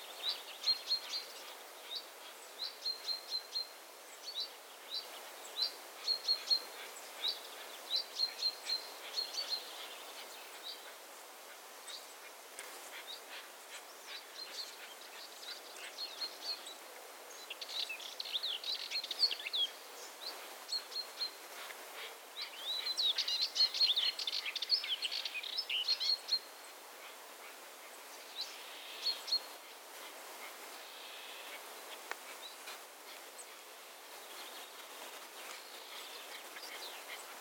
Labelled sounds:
Sardinian Warbler (Curruca melanocephala)
- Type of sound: song